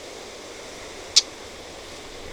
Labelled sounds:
Red-backed Shrike (Lanius collurio)
- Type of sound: call
- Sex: female
- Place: Saint-Quentin-en-Tourmont, Somme, Hauts-de-France, France
- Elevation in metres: 10
- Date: 2020-07-25 12:00